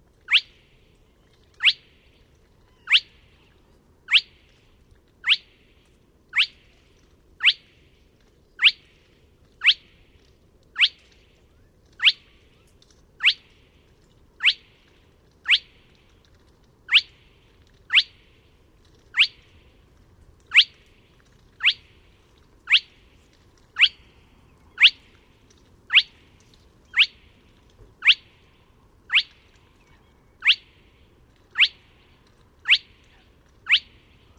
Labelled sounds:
Spotted Crake (Porzana porzana)
- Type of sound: song